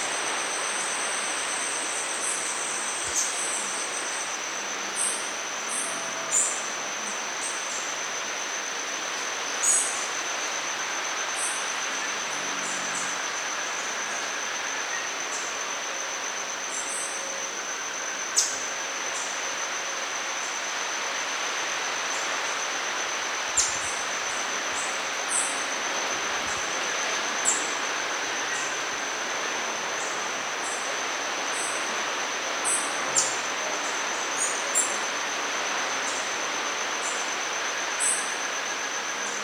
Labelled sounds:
Black-crowned Antshrike (Thamnophilus atrinucha)
- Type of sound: song